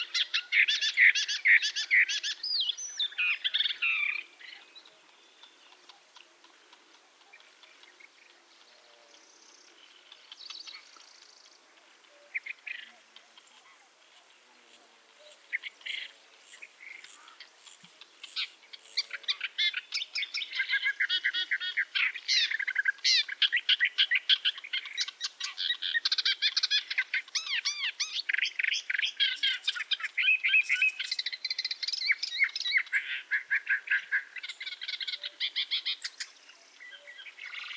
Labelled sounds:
Thick-billed Warbler (Arundinax aedon)
- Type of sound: song